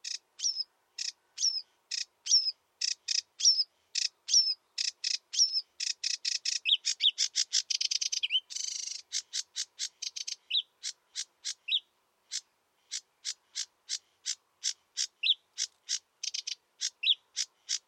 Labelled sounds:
Sedge Warbler (Acrocephalus schoenobaenus)
- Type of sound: song